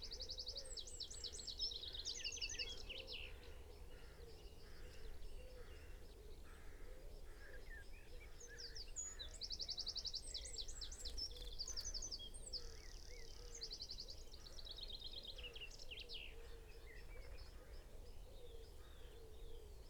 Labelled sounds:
Willow Warbler (Phylloscopus trochilus)